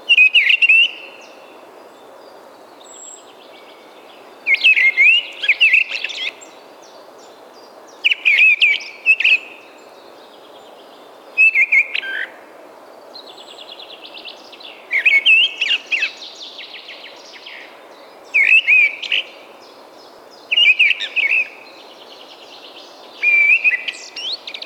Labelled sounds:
Mistle Thrush (Turdus viscivorus)
- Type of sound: song